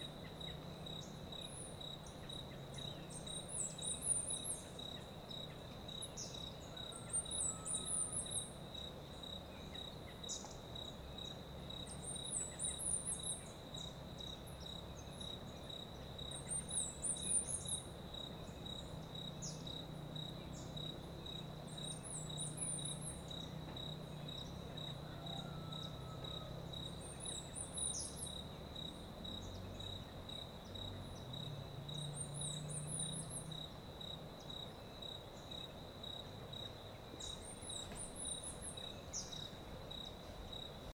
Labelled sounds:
Chestnut-capped Brushfinch (Arremon brunneinucha)
- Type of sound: song